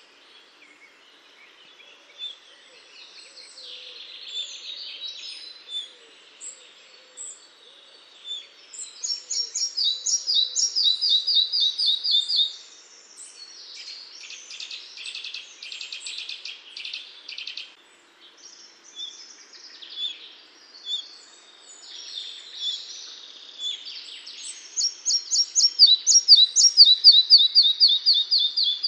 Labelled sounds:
Red-breasted Flycatcher (Ficedula parva)